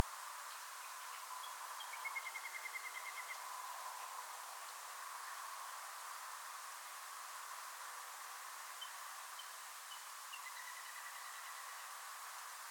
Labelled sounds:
Little Grebe (Tachybaptus ruficollis)
- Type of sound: flight call
- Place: Maarn, Utrechtse Heuvelrug, Utrecht, Netherlands
- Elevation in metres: 10
- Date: 2018-05-02 01:00